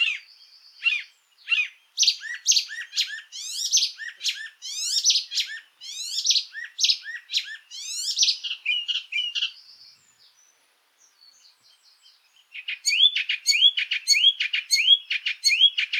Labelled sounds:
Icterine Warbler (Hippolais icterina)
- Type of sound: song